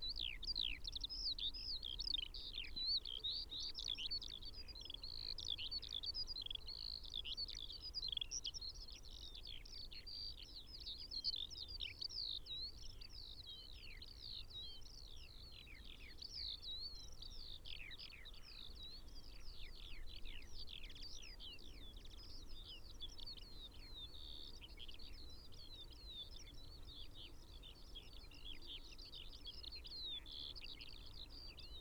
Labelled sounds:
Eurasian Skylark (Alauda arvensis)
- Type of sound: song
- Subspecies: arvensis
- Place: Ryedale District (near West Lutton), North Yorkshire, England, United Kingdom
- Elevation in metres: 120
- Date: 2023-07-06 06:55